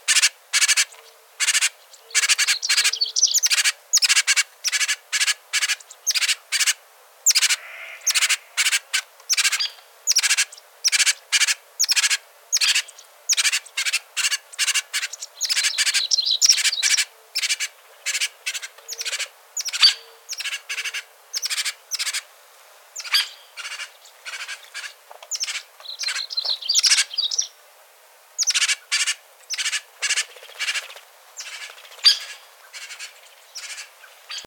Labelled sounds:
Juniper Titmouse (Baeolophus ridgwayi)
- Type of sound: call